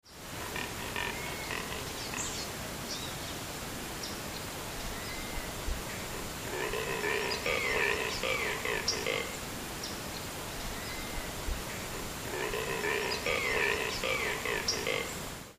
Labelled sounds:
Neotropic Cormorant (Nannopterum brasilianum)
- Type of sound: call
- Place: Lamanai Outpost Lodge, Belize
- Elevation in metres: 7
- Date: 2011-03-31